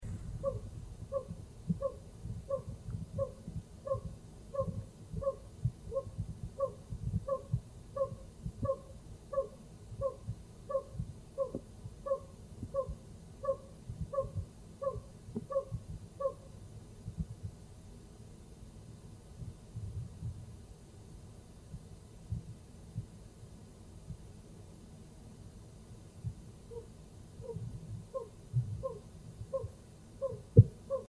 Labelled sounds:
Pallid Scops Owl (Otus brucei)
- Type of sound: song
- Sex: male
- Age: adult
- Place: Yazd Province, Iran
- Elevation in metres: 1800
- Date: 2021-03-22 00:00